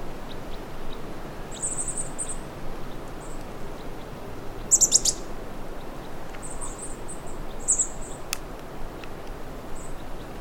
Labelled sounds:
Chestnut-backed Chickadee (Poecile rufescens)
- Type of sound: call